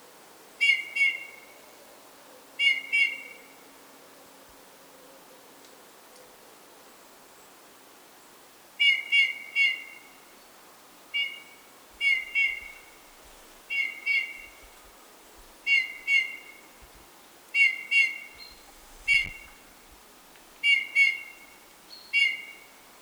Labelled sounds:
Eurasian Bullfinch (Pyrrhula pyrrhula)
- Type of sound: call